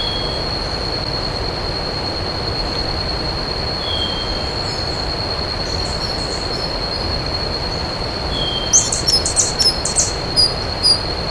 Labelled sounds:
Golden-tailed Sapphire (Chrysuronia oenone)